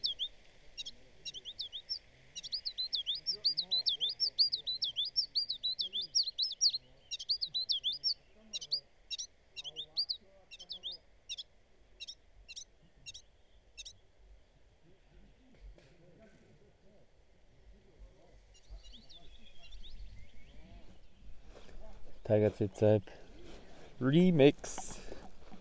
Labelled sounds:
Common Chiffchaff (Phylloscopus collybita)
- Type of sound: song